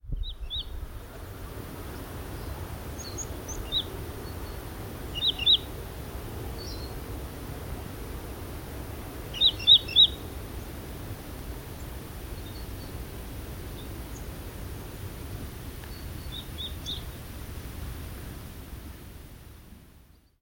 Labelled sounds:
Woodlark (Lullula arborea)
- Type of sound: call, flight call
- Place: Kiesgrube Tettnanger Wald Bodenseekreis FN, Baden-Württemberg, Germany
- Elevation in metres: 420
- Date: 2016-10-15 11:00